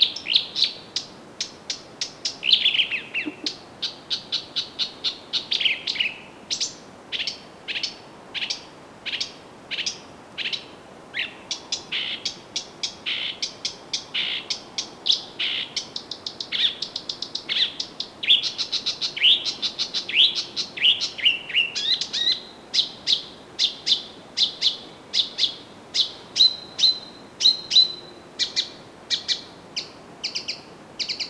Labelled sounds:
Marsh Warbler (Acrocephalus palustris)
- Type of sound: song